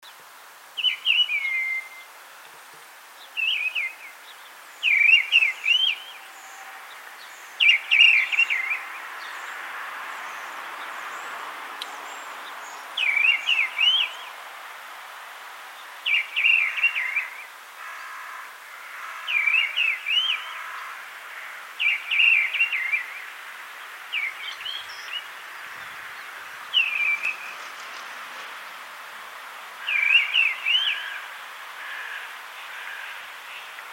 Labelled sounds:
Mistle Thrush (Turdus viscivorus)
- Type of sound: call
- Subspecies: viscivorus
- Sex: male
- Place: Wanstead Flats, London, United Kingdom
- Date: 2009-03-22 07:15